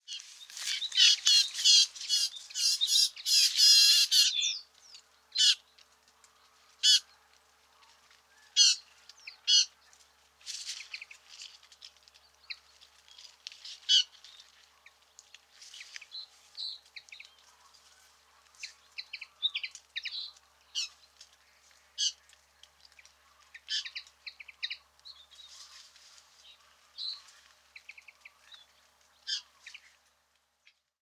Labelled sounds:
Eurasian Reed Warbler (Acrocephalus scirpaceus)
- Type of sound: call
- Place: Björkarö-Sanda, Mörkö, Södermanland, Sweden
- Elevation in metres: 0
- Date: 2021-09-05 06:21
- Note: Recorded: General observations: Reeds and other tall grasses and sedges grow along a ditch that empties into a bay. A Reed Warbler moves along the ditch calling. Fog. Temperature: 4°C/39.2°F. No wind. Recording remarks: Bird identified as Acrocephalus scirpaceus based on the call. Considering other aspects, such as habitat and plumage, it could as well be a Marsh Warbler, Acrocephalus palustris. Other distinguishable species: